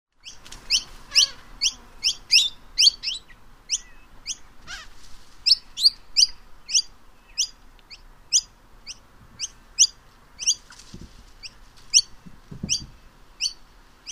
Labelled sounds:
Yellow-throated Miner (Manorina flavigula)
- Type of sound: call
- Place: Ikara-Flinders Ranges National Park, South Australia, Australia
- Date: 2023-10-22 16:00